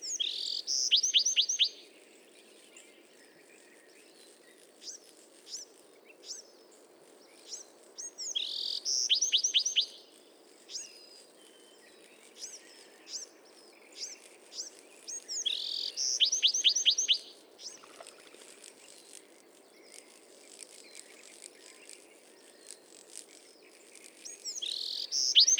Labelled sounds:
Bewick's Wren (Thryomanes bewickii)